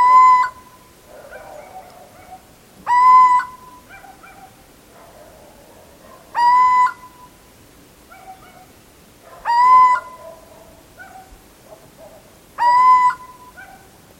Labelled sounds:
Little Owl (Athene noctua)